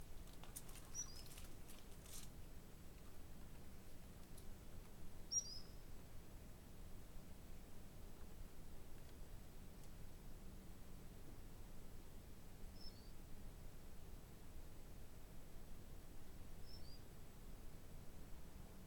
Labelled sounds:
Common Sandpiper (Actitis hypoleucos)
- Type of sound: call, flight call, nocturnal flight call
- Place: Stiens, Leeuwarden, Friesland, Netherlands
- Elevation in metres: 0
- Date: 2021-07-24 04:18